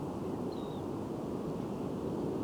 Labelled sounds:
Dunlin (Calidris alpina)
- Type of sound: flight call
- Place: Le Grau du Roi, France
- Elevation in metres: 0
- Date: 2018-03-31 07:00